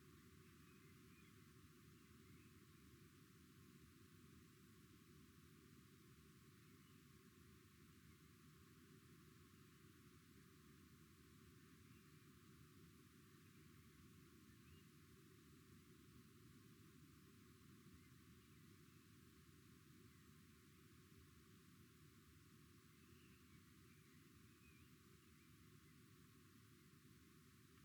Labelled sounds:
Common Blackbird (Turdus merula)
- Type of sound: dawn song